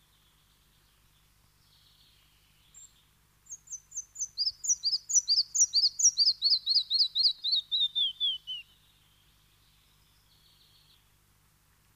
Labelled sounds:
Red-breasted Flycatcher (Ficedula parva)
- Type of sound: song